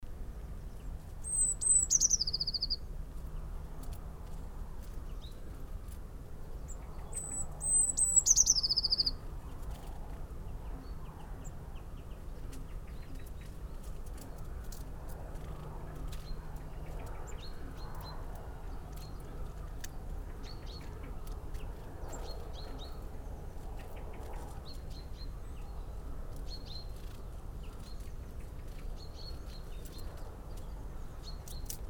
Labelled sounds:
Eurasian Blue Tit (Cyanistes caeruleus)
- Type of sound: alarm call, call
- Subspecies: obscurus
- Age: adult
- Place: Ryedale District, (near Weaverthorpe), North Yorkshire, England, United Kingdom
- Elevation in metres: 110
- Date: 2020-01-24 08:35
- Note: Blue tit call ... parabolic ... not filtered ... background noise ... alarm call ..? a buzzard came towards at head height before diverting its course